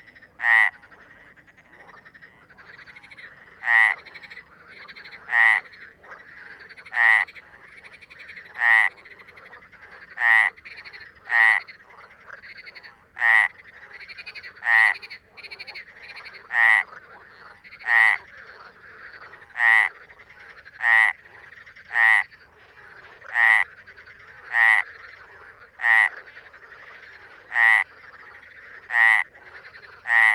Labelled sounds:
Mediterranean Tree Frog (Hyla meridionalis)
- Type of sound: advertisement call